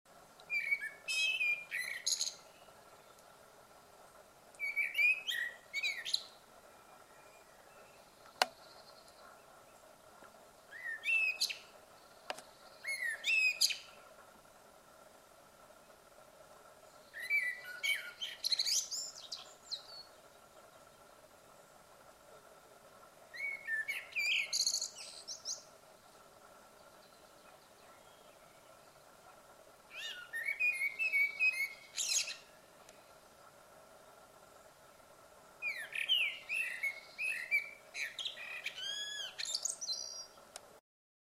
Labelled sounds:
Common Blackbird (Turdus merula)
- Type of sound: song
- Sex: male
- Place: Saarpfalz Kreis (near Sankt Ingbert), Saarland, Germany
- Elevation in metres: 280
- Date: 2015-03-28 18:45
- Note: Amsel-M mit weißem Punkt über rechtem Auge singt auf Hausdach